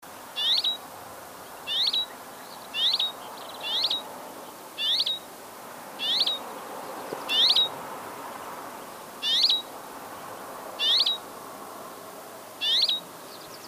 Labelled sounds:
Rock Sparrow (Petronia petronia)
- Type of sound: song
- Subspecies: exigua
- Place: Goreme, Cappadocia, Turkey
- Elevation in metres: 1200
- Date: 2007-04-25 17:30